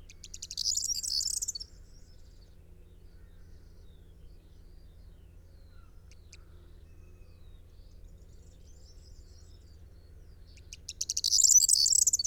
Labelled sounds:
Corn Bunting (Emberiza calandra)
- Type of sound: song